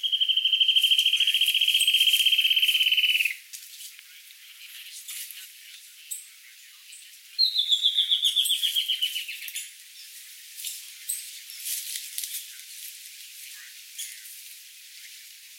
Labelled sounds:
White-browed Antbird (Myrmoborus leucophrys)
- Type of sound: song